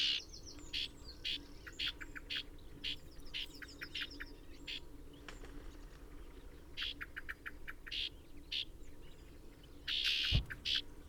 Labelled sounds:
Common Whitethroat (Curruca communis)
- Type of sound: call